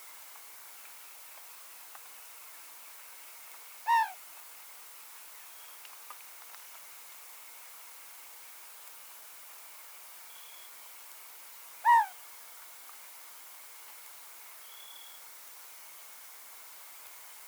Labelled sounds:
Long-whiskered Owlet (Xenoglaux loweryi)
- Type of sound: song